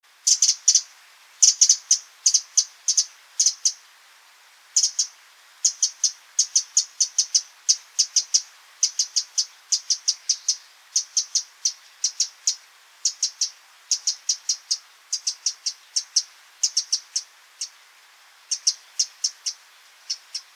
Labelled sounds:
Eurasian Wren (Troglodytes troglodytes)
- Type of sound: alarm call
- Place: Bobingen / Schwettinger -in Bayern, Germany
- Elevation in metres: 516
- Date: 2018-10-17 17:00